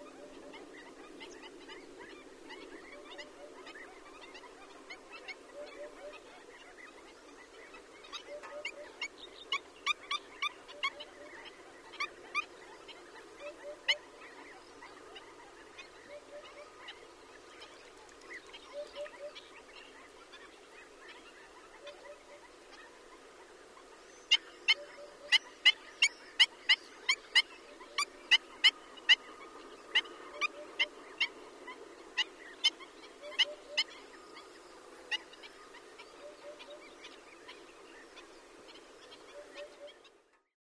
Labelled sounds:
Black-winged Stilt (Himantopus himantopus)
- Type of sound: call